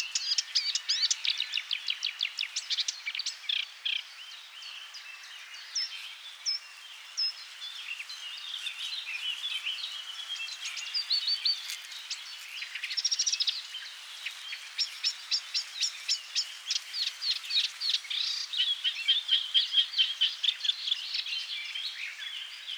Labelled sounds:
Eurasian Reed Warbler (Acrocephalus scirpaceus)
- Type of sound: song